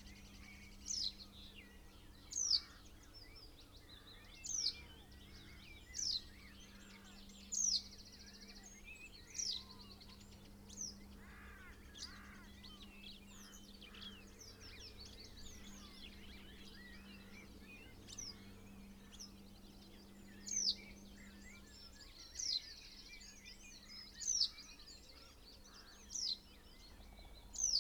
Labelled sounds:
Western Yellow Wagtail (Motacilla flava)